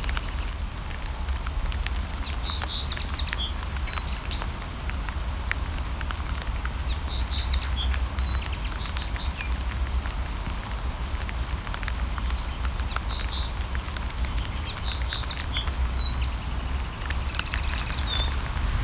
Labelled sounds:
Common Linnet (Linaria cannabina)
- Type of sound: song